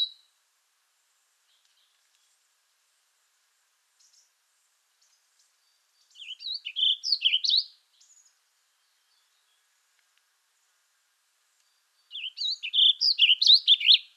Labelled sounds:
Warbling Vireo (Vireo gilvus)
- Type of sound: song